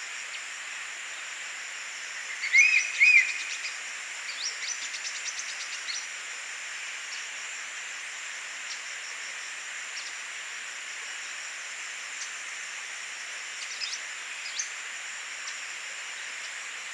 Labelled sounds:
Crested Serpent Eagle (Spilornis cheela)
- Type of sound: call